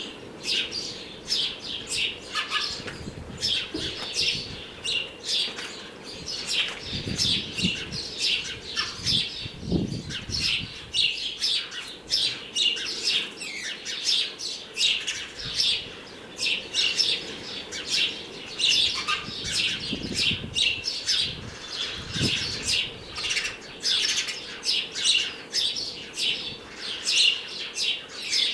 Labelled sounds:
House Sparrow (Passer domesticus)
- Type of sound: call